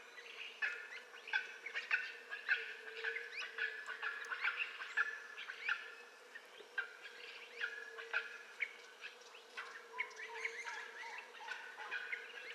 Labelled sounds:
Rufous-bellied Chachalaca (Ortalis wagleri)
- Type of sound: call